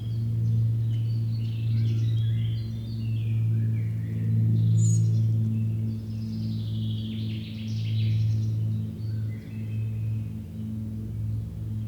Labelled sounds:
Common Blackbird (Turdus merula)
- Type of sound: call